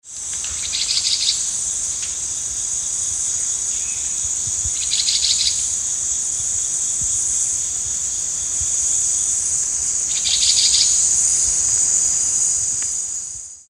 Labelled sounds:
Rufous-bellied Euphonia (Euphonia rufiventris)
- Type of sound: call
- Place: Orellana: 'Maxus' road km 37 (27 km SSE Pompeya), Ecuador
- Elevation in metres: 250
- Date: 1994-07-19